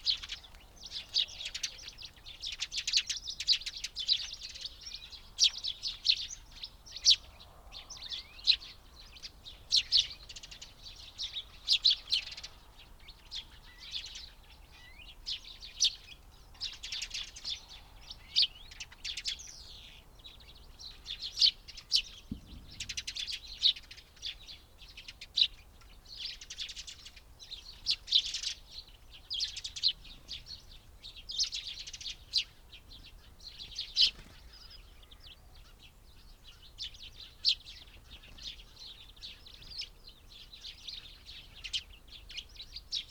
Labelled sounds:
Eurasian Tree Sparrow (Passer montanus)
- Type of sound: call